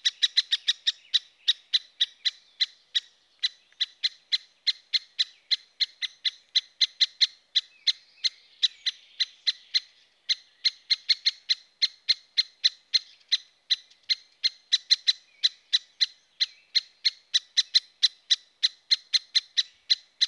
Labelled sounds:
Lesser Spotted Woodpecker (Dryobates minor)
- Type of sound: alarm call